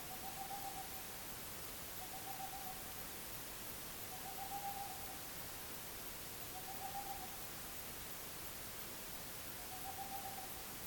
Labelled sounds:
Boreal Owl (Aegolius funereus)